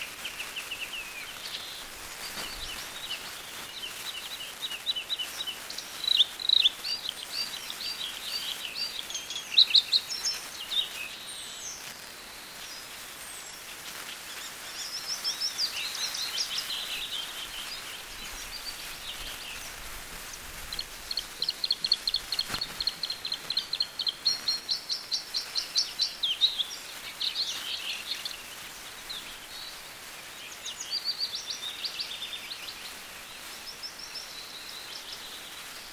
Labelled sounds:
Bluethroat (Luscinia svecica)